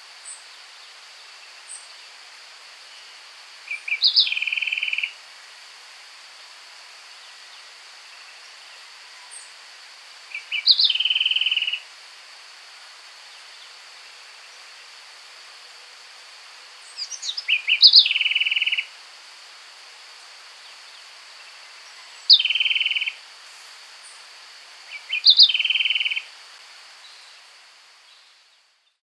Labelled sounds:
House Wren (Troglodytes aedon)
- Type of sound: song